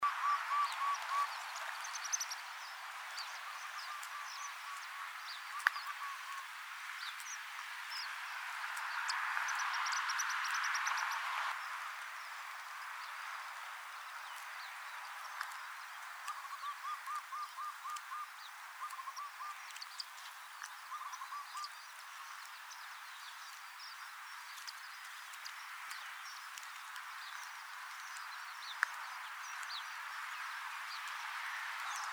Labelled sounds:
African Silverbill (Euodice cantans)
- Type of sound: call
- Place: Waimea, Hawaii County, Hawaii, United States
- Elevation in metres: 750
- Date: 2014-04-13 08:30
- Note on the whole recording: Natural (alarm?) vocalizations from a pair of birds that began on pavement, then flew up to small snag where they perched as I approached, then flew off. Calls the 'pit' notes. Higher 'squee' calls from flyover Amandava amandava